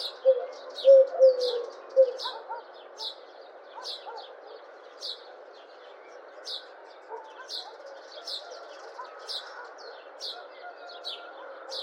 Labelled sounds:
Eurasian Collared Dove (Streptopelia decaocto)
- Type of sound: song